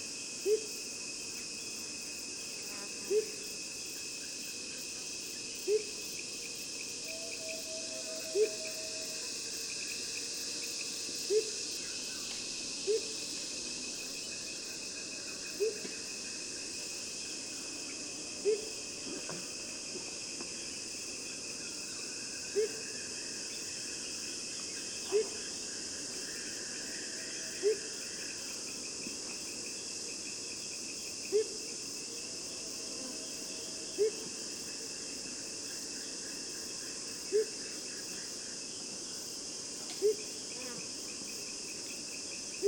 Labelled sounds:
Yellow-billed Barbet (Trachyphonus purpuratus)
- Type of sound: song